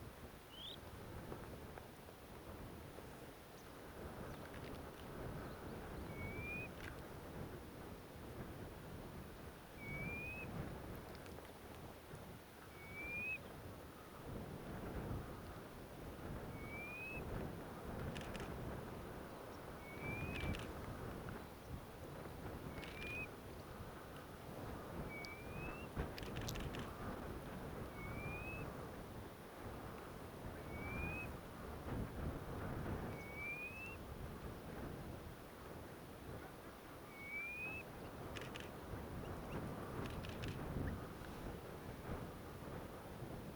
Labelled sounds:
Thick-billed Lark (Ramphocoris clotbey)
- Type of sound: call